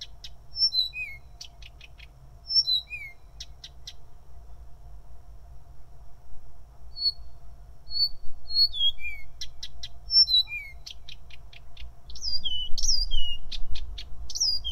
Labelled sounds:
Blyth's Reed Warbler (Acrocephalus dumetorum)